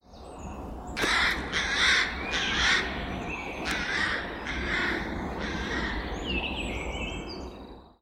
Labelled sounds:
Eurasian Jay (Garrulus glandarius)
- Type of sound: call
- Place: Berlin, Berlin, Germany
- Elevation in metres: 70
- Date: 2008-04-30 00:00